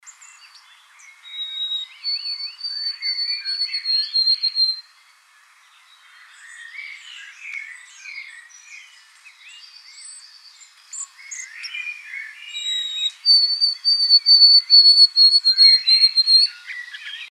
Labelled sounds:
White-throated Sparrow (Zonotrichia albicollis)
- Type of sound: song
- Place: Barcombe Cross, East Sussex, England, UK, United Kingdom
- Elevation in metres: 20
- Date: 2021-04-12 07:54
- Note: Singing whilst foraging, partly on ground